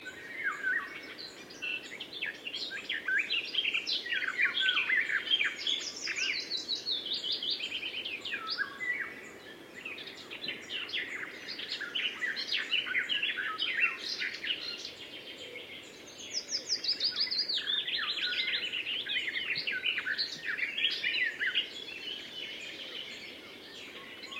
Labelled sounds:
Garden Warbler (Sylvia borin)
- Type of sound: song
- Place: Biebrza Marshes, Poland
- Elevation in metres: 110
- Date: 2009-05-09 12:30